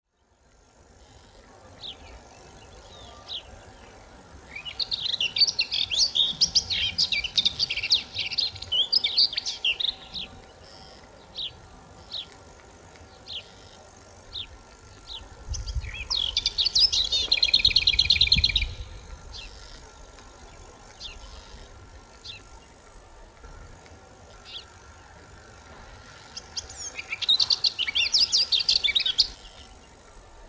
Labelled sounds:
Lesser Whitethroat (Curruca curruca)
- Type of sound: call, song
- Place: Bihać, Bosnia Herzegovina
- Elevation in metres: 260
- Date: 2018-04-21 08:30